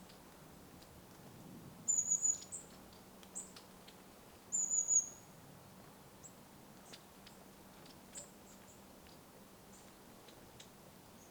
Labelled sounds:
Long-tailed Tit (Aegithalos caudatus)